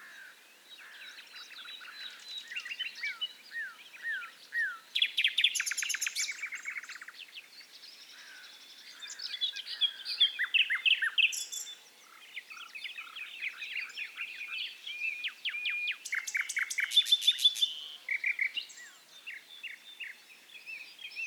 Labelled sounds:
Common Nightingale (Luscinia megarhynchos)
- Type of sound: song